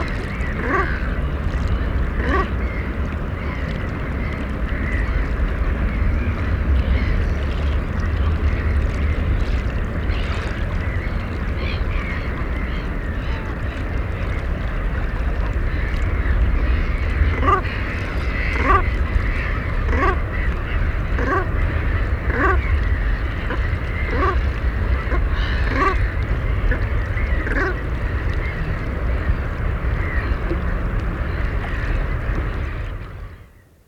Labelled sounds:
Brant Goose (Branta bernicla)
- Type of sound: call
- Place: Suffolk Coastal District, Suffolk, England, United Kingdom
- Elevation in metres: 0
- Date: 2000-04-22
- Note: Brent goose call ... RSPB Havergate Island ... not filtered ... parabolic ... downloaded in mono ... background noise ... recorded mid morning